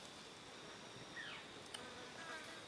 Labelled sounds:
Buff-bellied Puffbird (Notharchus swainsoni)
- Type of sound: call
- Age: adult
- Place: Fazenda São Miguel, Itajá, Goiás, Brazil
- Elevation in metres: 550
- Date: 2023-10-21 16:43
- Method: in the hand